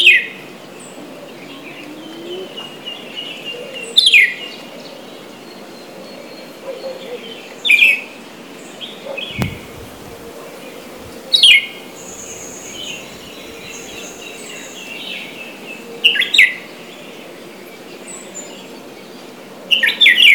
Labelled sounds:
Red-whiskered Bulbul (Pycnonotus jocosus)